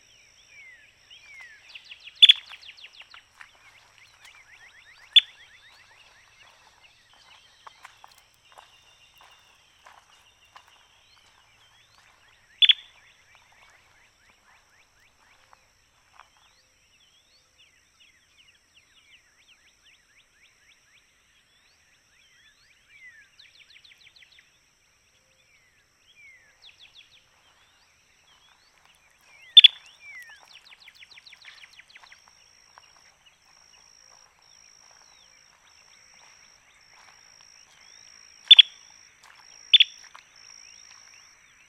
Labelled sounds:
Wilson's Plover (Charadrius wilsonia)
- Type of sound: call